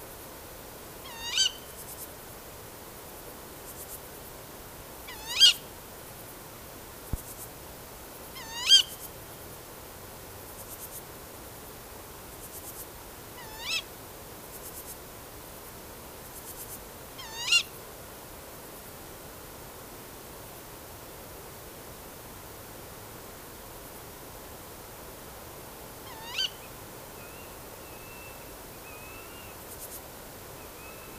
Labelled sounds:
Tawny Owl (Strix aluco)
- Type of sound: call